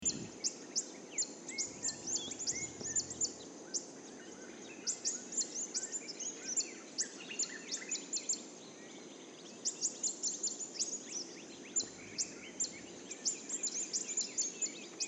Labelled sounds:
Van Hasselt's Sunbird (Leptocoma brasiliana)
- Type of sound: song
- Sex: male
- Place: Singapore central catchment reserve, Singapore
- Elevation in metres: 30
- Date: 2017-02-10 07:40
- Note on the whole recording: singing from spike at top of palm tree